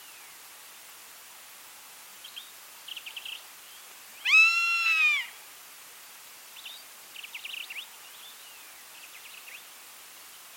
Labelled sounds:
Long-crested Eagle (Lophaetus occipitalis)
- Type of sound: call
- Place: Grahamstown, Western District, Eastern Cape, South Africa
- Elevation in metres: 440
- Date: 2016-03-25 09:00
- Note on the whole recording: Bird seen calling from a few metres away in a large bush. The mate was replying far across a planted field